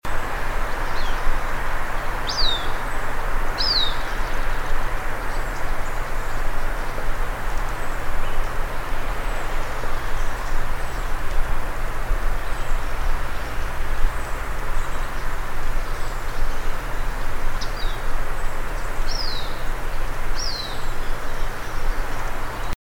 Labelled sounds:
Cooper's Hawk (Accipiter cooperii)
- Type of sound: call
- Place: Swan Lake, Victoria, Vancouver Island, BC, Canada
- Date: 2012-09-02 07:42
- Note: HY Recorded on a Marantz PMD661 recorder using a Sennheiser ME66 microphone